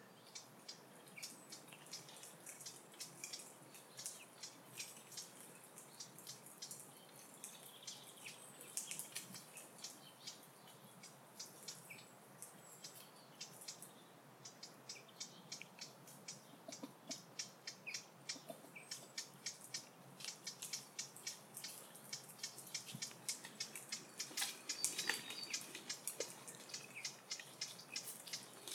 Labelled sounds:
Eurasian Blackcap (Sylvia atricapilla)
- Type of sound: call